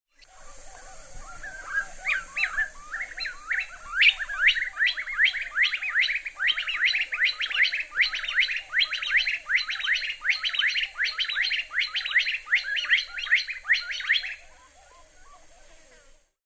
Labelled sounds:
Stone Partridge (Ptilopachus petrosus)
- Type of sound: call
- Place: Mole National Park, Ghana
- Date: 2022-03-15 19:00